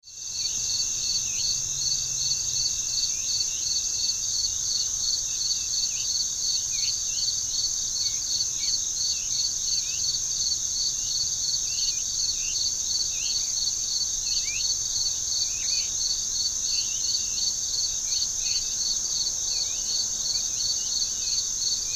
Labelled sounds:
Veery (Catharus fuscescens)
- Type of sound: nocturnal flight call
- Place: Elkins Park, PA, United States
- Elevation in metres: 60
- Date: 2023-09-06 05:44